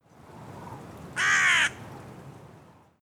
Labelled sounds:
Hooded Crow (Corvus cornix)
- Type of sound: call
- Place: Yumurtalık Lagünleri Milli Parkı (Halep çamı ormanı), Adana, Turkey
- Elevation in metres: 0
- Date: 2020-12-14 09:15